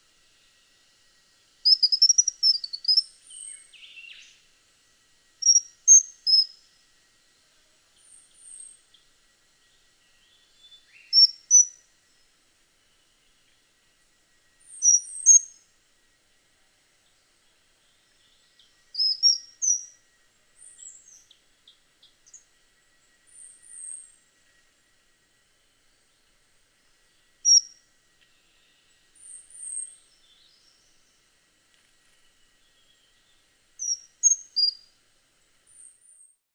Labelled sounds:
Lompobattang Flycatcher (Ficedula bonthaina)
- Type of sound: song